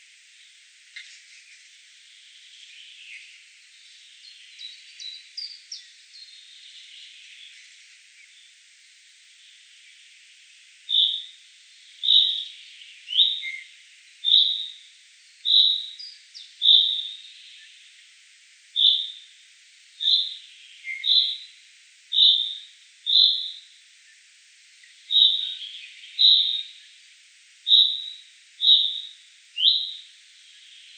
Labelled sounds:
Common Chaffinch (Fringilla coelebs)